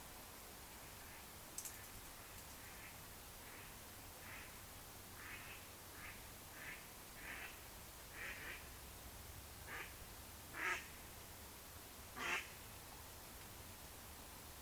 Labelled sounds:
Mallard (Anas platyrhynchos)
- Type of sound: flight call
- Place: Ireland, Cork, County Cork
- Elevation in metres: 10
- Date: 2020-06-30 23:00
- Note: audiomoth